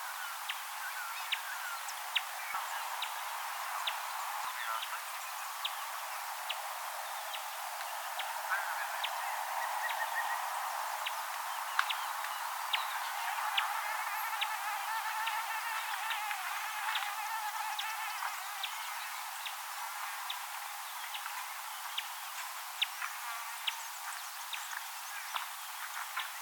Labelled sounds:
Grey Wren-Warbler (Calamonastes simplex)
- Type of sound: call